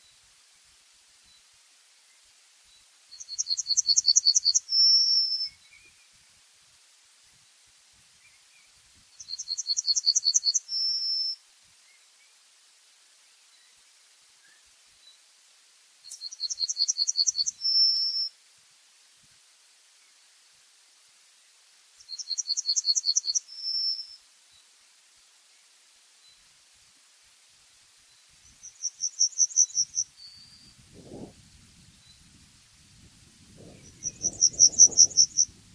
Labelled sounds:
Yellowhammer (Emberiza citrinella)
- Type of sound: song